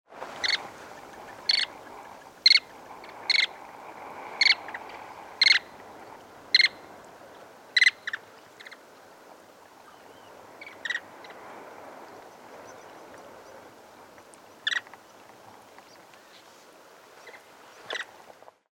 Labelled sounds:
Lesser Sand Plover (Charadrius mongolus)
- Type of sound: call
- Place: Chuma'er river plains, Qinghai, China
- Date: 2019-07-16 11:00